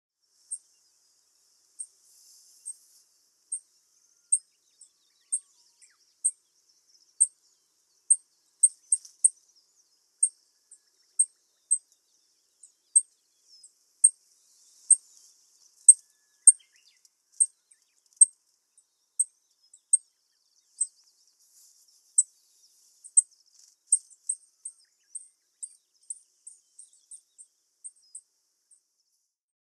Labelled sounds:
Grey Bunting (Emberiza variabilis)
- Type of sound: call
- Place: Rausu pass, Hokkaido, Japan
- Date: 2015-06-04 6:30